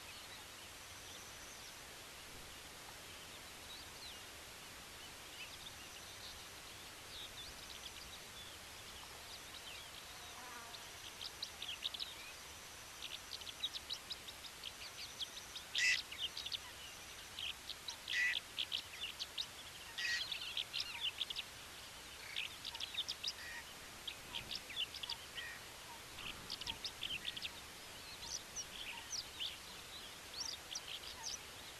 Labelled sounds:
Collared Pratincole (Glareola pratincola)